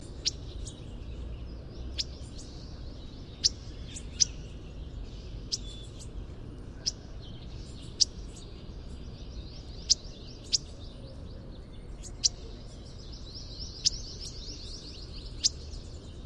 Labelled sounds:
Bewick's Wren (Thryomanes bewickii)
- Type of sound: call
- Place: MEX, Oax, oaxaca Jardin Botanico, Mexico
- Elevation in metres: 1600
- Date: 2015-06-29 08:30